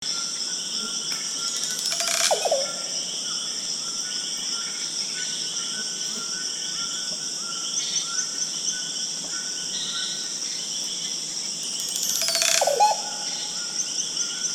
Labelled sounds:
Olive Oropendola (Psarocolius bifasciatus)
- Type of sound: song
- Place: Cujubim, Rondônia, Brazil
- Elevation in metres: 110
- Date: 2014-11-07 07:00